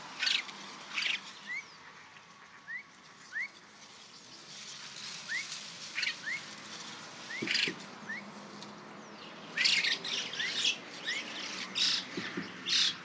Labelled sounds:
White-cheeked Starling (Spodiopsar cineraceus)
- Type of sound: call
- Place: Dongtan Nature Reserve, Chongming Island, Shanghai, China
- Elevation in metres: 0
- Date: 2023-11-27 08:02